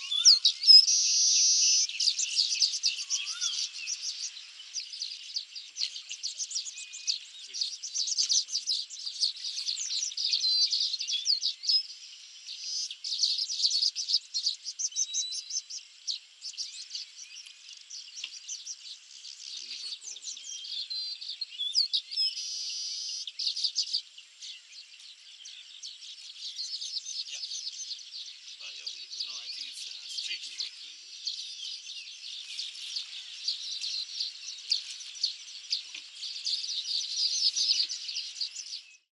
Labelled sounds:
Streaked Weaver (Ploceus manyar)
- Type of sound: call, song
- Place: Ranganathittu Bird Sanctuary, Mysore, Mandya County, Karnataka, India
- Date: 2017-04-19 17:30
- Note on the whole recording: Breeding colony in a small reed island